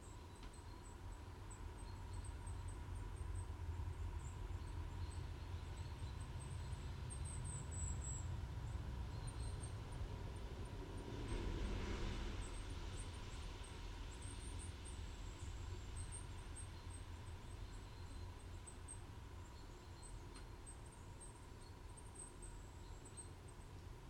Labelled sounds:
Goldcrest (Regulus regulus)
- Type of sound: call